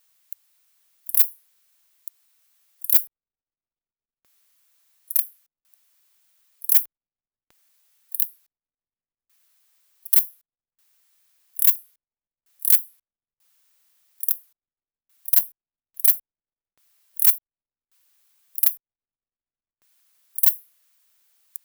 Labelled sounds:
Corsican Saddle Bush-cricket (Corsteropleurus chopardi)
- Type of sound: calling song
- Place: Corsica, L'Ospedale, near refuge at Cartalavone, 11VIII2006, France
- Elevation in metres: 1300
- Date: 2006-08-16 23:30